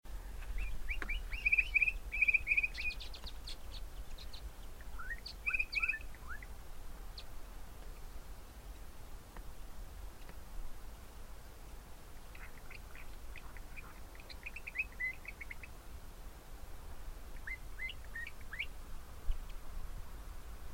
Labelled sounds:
Bokmakierie (Telophorus zeylonus)
- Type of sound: call
- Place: Graaff-Reinet, Western District, Eastern Cape, South Africa
- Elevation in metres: 1300
- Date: 2016-02-20 08:30